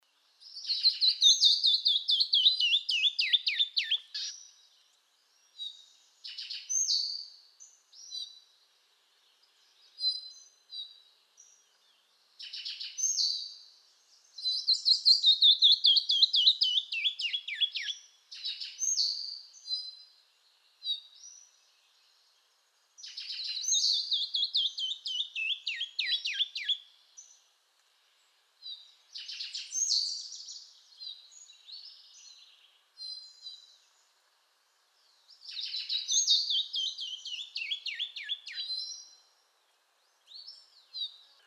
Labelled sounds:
Canyon Wren (Catherpes mexicanus)
- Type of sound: song
- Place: Mesa El Campanero, Yécora, Sonora, Mexico
- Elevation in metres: 2000
- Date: 2018-07-28 09:11